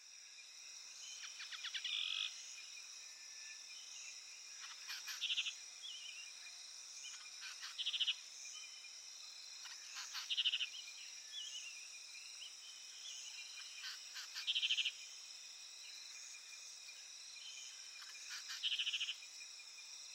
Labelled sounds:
Chattering Cisticola (Cisticola anonymus)
- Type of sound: song
- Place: Forêt d'Ebogo, Nyong-et-So, Cameroon
- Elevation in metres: 650
- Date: 2015-10-18 06:00
- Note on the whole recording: Singing just after dawn in overgrown field, at edge of forest